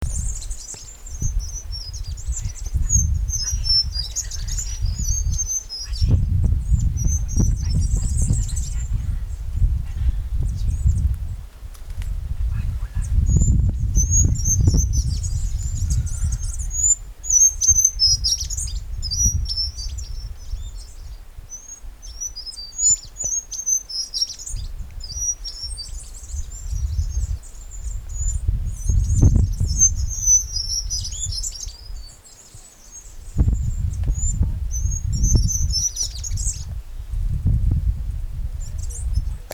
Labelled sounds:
Bluish Flowerpiercer (Diglossa caerulescens)
- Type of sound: song
- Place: Serranía las Baldías, San Félix, Bello, Antioquia, Colombia
- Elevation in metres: 3100
- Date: 2015-08-30 08:39
- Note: Same description found in XC278091